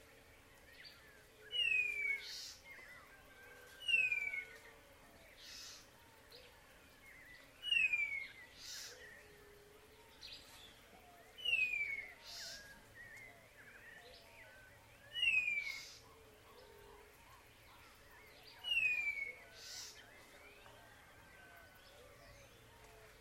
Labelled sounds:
Rufous-backed Thrush (Turdus rufopalliatus)
- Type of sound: call